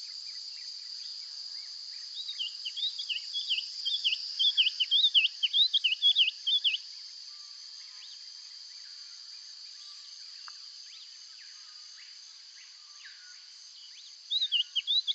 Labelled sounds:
Plumbeous Seedeater (Sporophila plumbea)